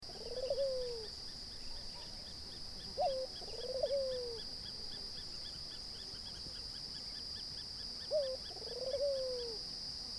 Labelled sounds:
Grasshopper Buzzard (Butastur rufipennis)
- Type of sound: call
- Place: Tchede, Mayo-Danay, Extreme North, Cameroon
- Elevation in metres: 320
- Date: 1999-04-15 09:00
- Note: Distant bird calling in flight